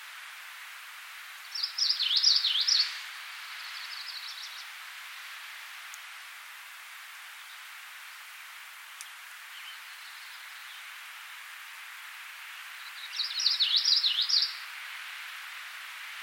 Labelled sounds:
MacGillivray's Warbler (Geothlypis tolmiei)
- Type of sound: song
- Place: North Canyon, Kaibab Plateau, Coconino County, Arizona, United States
- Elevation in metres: 2700
- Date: 2014-06-14 08:15
- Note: Short clip of a male singing a Common Yellowthroat-like song. Some wind noise in this recording; I have a longer clip available but with more wind noise. Very close to the edge of the East Rim of the Kaibab Plateau at North Canyon, singing from a thicket of 8-9' high New Mexican Locust with an understory of rose and snowberry and scattered White Fir